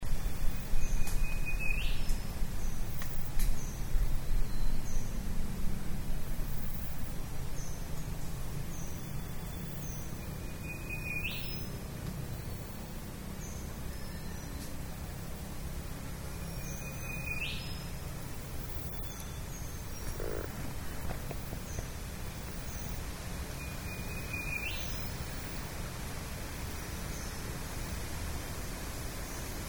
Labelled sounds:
Sulphur-vented Whistler (Pachycephala sulfuriventer)
- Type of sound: song
- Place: Sulawesi: nr Molino, Lompobattang Mts, Indonesia
- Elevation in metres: 1130
- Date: 2011-08-27 07:20